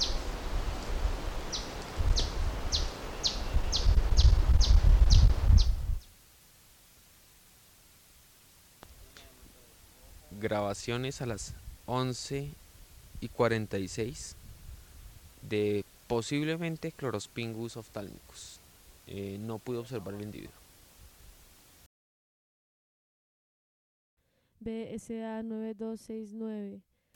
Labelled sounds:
Common Bush Tanager (Chlorospingus flavopectus)